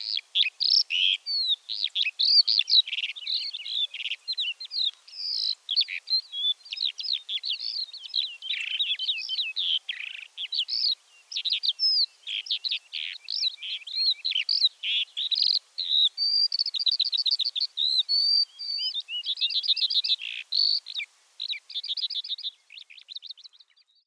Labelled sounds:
Eurasian Skylark (Alauda arvensis)
- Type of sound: song